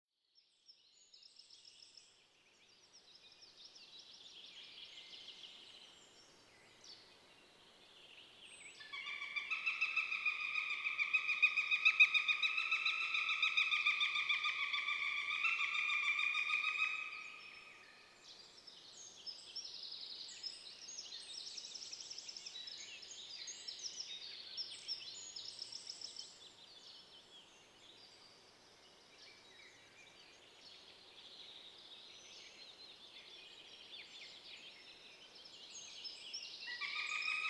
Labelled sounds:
Northern Goshawk (Accipiter gentilis)
- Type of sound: call
- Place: Sätra, Undenäs, Västergötland, Sweden
- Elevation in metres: 110
- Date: 2016-06-25 00:00
- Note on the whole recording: Recorded at nest with deployed microphone Telinga SSM. The recording was made at the same time with XC347579 - XC347584